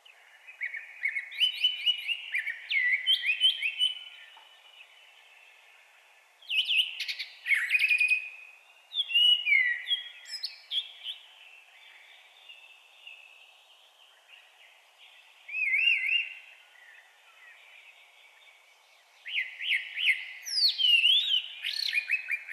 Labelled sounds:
Chinese Blackbird (Turdus mandarinus)